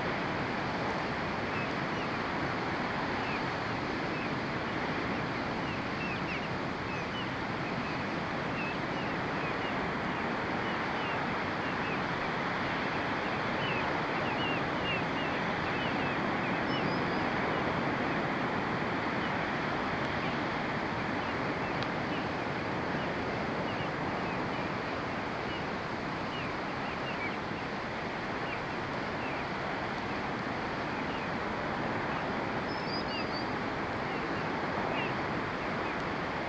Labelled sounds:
Ruddy Turnstone (Arenaria interpres)